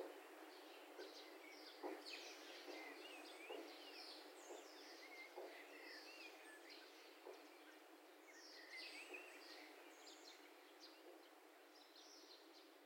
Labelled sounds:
House Sparrow (Passer domesticus)